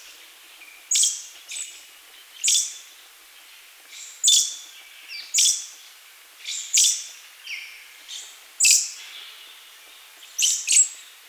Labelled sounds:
Little Lorikeet (Parvipsitta pusilla)
- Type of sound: call